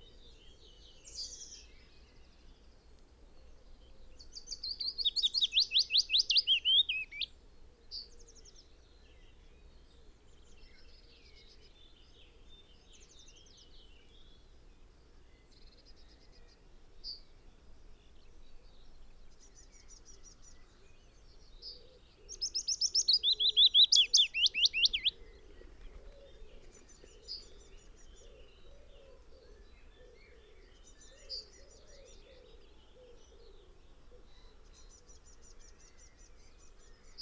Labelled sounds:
Willow Warbler (Phylloscopus trochilus)
- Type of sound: song